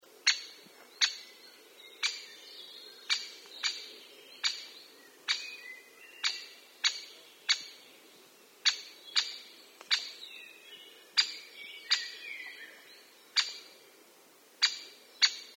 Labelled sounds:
Great Spotted Woodpecker (Dendrocopos major)
- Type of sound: call
- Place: PN del Montseny, El Vallès Oriental, Barcelona, Catalonia, Spain
- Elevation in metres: 1200
- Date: 2014-05-03 18:47